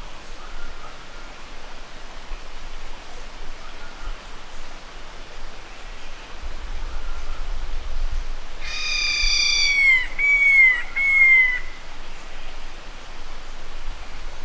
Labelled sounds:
Grey-sided Laughingthrush (Pterorhinus caerulatus)
- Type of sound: call